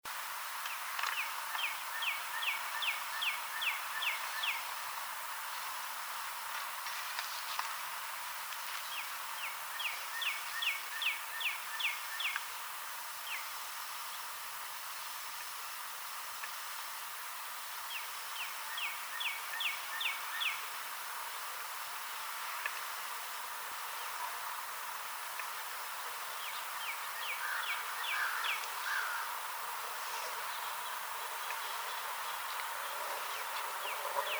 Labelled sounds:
Northern Cardinal (Cardinalis cardinalis)
- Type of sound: song
- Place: Glenridge Parkway, Montclair, Essex County, NJ, United States
- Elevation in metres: 50
- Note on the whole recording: Natural song from male in suburban neighborhood